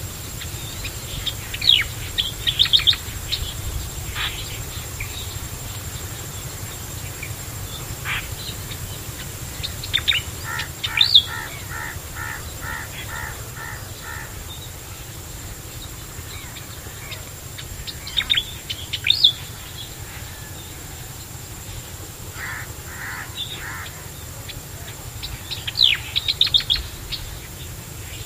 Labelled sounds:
Striated Grassbird (Megalurus palustris)
- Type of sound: song